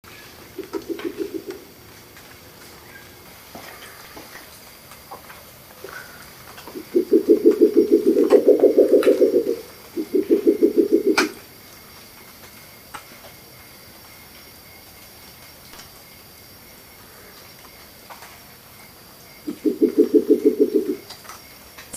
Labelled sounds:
Spectacled Owl (Pulsatrix perspicillata)
- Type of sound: song
- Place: Goiânia -GO. Alta Floresta Eventos - Av. Samambaia Campus UFGO., Brazil
- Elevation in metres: 750
- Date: 2018-04-06 5:07